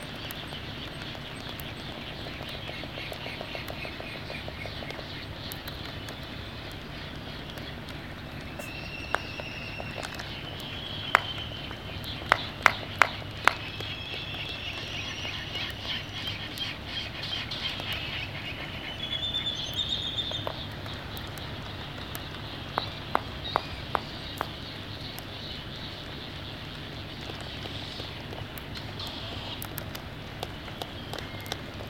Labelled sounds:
Laysan Albatross (Phoebastria immutabilis)